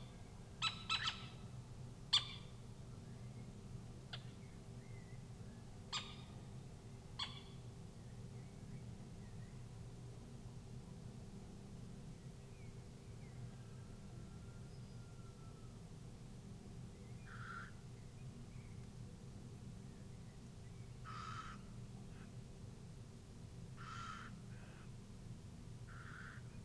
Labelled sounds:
Little Owl (Athene noctua)
- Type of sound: call